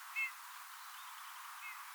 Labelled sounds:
Eurasian Bullfinch (Pyrrhula pyrrhula)
- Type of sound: flight call
- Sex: female
- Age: adult
- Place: Nowy Sącz, Nowy Sącz, Małopolskie, Poland
- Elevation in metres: 300
- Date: 2021-03-25 16:00